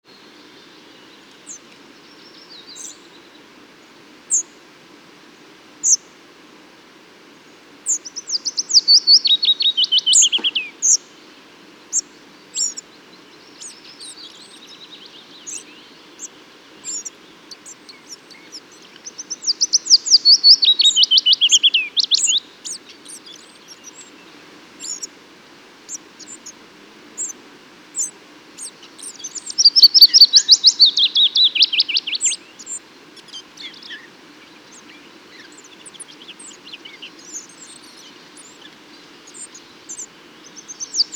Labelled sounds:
Spotted Flycatcher (Muscicapa striata)
- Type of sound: song
- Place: Tivedens National Park, Västergötland, Sweden
- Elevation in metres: 170
- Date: 2013-05-10 09:18